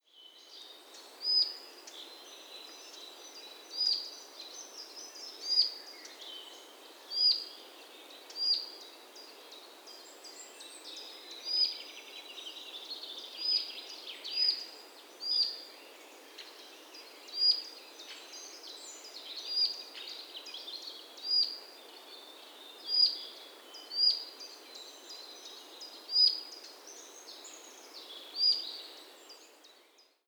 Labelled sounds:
Collared Flycatcher (Ficedula albicollis)
- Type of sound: call
- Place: ROD Browarnik (near Tychy), Tychy, śląskie, Poland
- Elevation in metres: 260
- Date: 2020-04-30 16:30